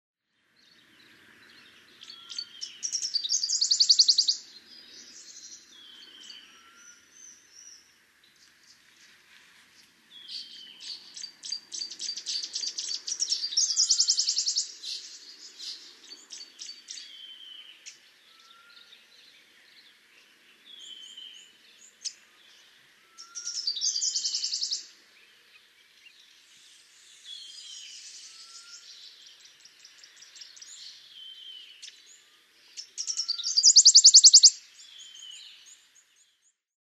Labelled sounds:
White-bellied Sunbird (Cinnyris talatala)
- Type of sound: song
- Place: Ladysmith area, Kwazulu-Natal, South Africa
- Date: 2014-10-26 11:00